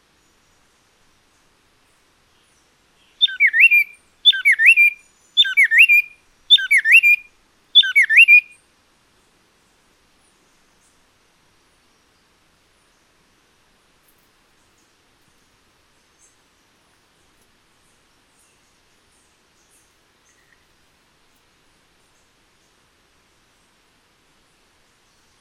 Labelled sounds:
Stripe-breasted Wren (Cantorchilus thoracicus)
- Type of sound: song